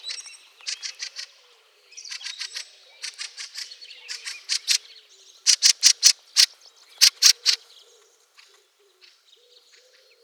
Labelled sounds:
Fieldfare (Turdus pilaris)
- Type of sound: call, flight call
- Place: Sobibór, włodawski, lubelskie, Poland
- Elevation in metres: 170
- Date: 2019-03-17 09:00